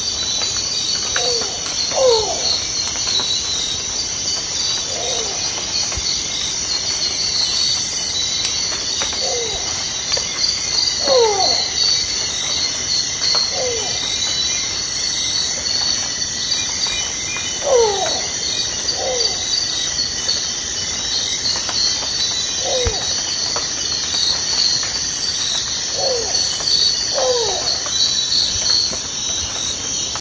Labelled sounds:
Zigzag Heron (Zebrilus undulatus)
- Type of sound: song